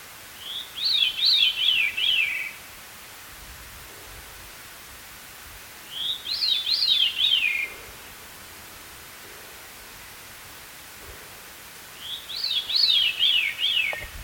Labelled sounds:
Veery (Catharus fuscescens)
- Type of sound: song